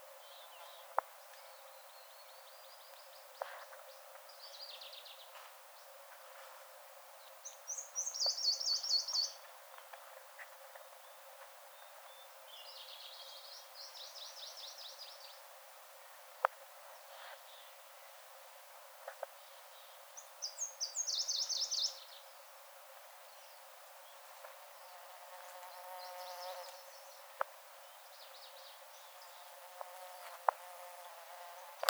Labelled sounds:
Claudia's Leaf Warbler (Phylloscopus claudiae)
- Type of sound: song